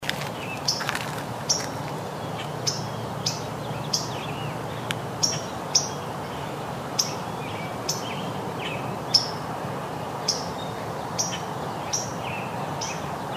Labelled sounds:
Northern Waterthrush (Parkesia noveboracensis)
- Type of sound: call
- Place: Waneka Lake/Greenlee Preserve, Lafayette, Boulder County, Colorado, United States
- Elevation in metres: 1600
- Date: 2015-05-06 07:30
- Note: Recorded with iPhone. Sharp call notes from same bird heard singing in XC369840, working the heavy low vegetation along the lakeshore. Signal amplified several dB